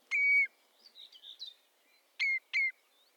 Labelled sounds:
Common Redshank (Tringa totanus)
- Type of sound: call
- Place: Brissund, Gotland, Sweden
- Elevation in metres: 0
- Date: 2015-05-24 06:32